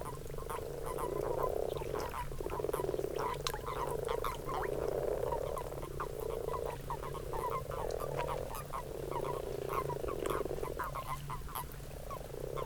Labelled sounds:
Common Frog (Rana temporaria)
- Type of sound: advertisement call